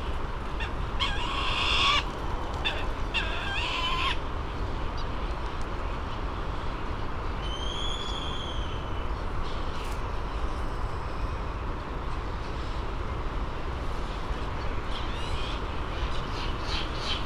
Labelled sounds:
Bonin Petrel (Pterodroma hypoleuca)